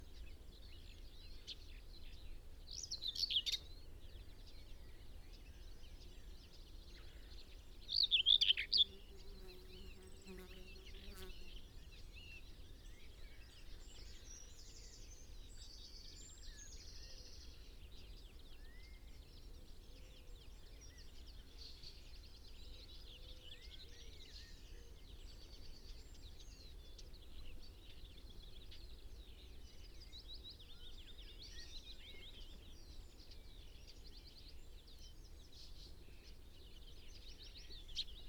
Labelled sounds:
Common Whitethroat (Curruca communis)
- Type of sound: song
- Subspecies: communis
- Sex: male
- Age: adult
- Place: Ryedale District, (near Helperthorpe), North Yorkshire, England, United Kingdom
- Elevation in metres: 80
- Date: 2020-06-24 08:10